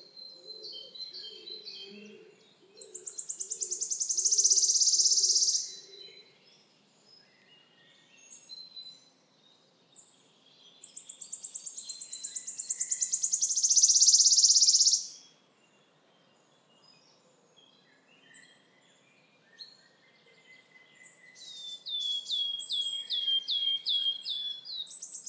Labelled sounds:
Wood Warbler (Phylloscopus sibilatrix)
- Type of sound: song